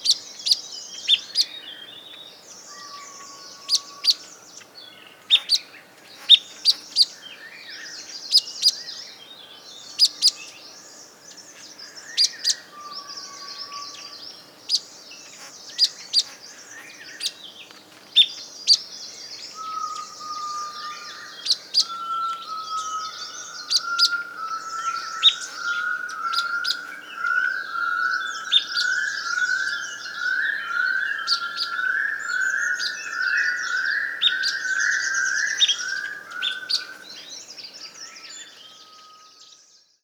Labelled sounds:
Bar-throated Minla (Actinodura strigula)
- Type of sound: call